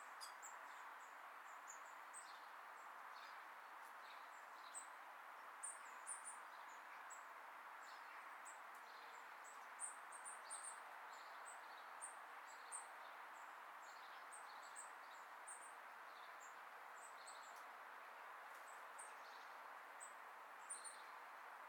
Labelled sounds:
Eurasian Blue Tit (Cyanistes caeruleus)